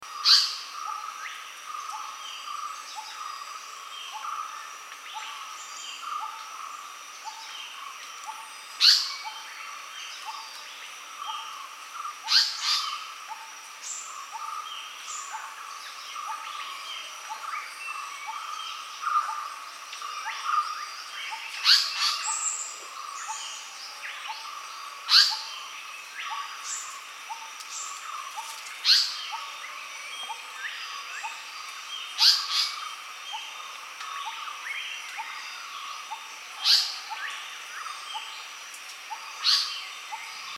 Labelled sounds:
Indian Paradise Flycatcher (Terpsiphone paradisi)
- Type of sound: call
- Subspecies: paradisi
- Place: Thattekad Bird Sanctuary--Urulanthanni, Idukki County, Kerala, India
- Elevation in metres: 60
- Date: 2016-02-01 18:03